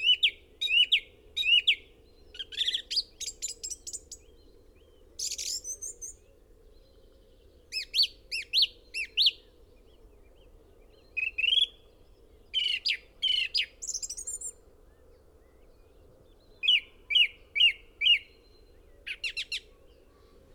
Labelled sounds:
Song Thrush (Turdus philomelos)
- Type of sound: song